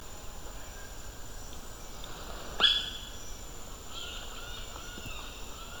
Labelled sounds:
Guianan Red Cotinga (Phoenicircus carnifex)
- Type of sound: call
- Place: Iracema falls, Presidente Figueiredo, Amazonas, Brazil
- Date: 2006-07-17 08:45
- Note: ID certainty 100%. (Archiv. tape 391 side B track 6 seq. B)